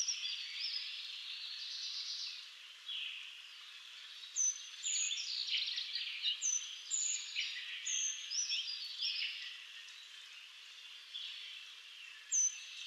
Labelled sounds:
Brown Creeper (Certhia americana)
- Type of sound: song